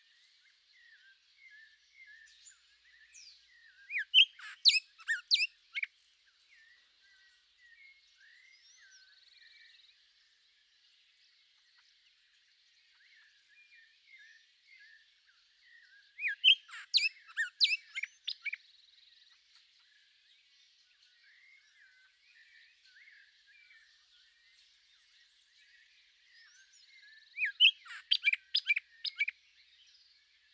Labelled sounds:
Blue Mockingbird (Melanotis caerulescens)